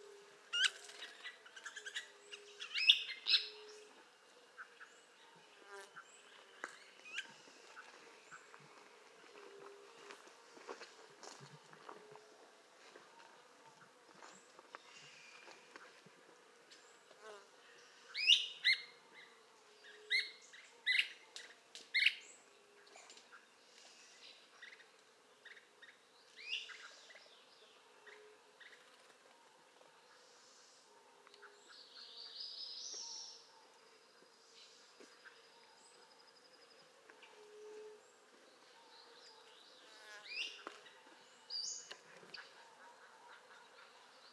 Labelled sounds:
Nutting's Flycatcher (Myiarchus nuttingi)
- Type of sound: call